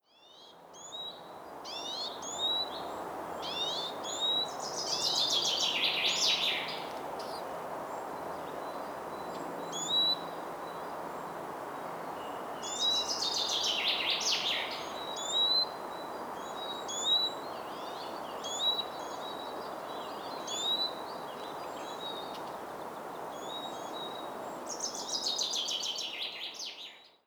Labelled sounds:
Eurasian Siskin (Spinus spinus)
- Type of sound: alarm call
- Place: Mustavuori, Helsinki, Uusimaa, Finland
- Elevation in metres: 20
- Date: 2020-04-08 09:00
- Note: A pair of Siskins alarmed probably by a Jay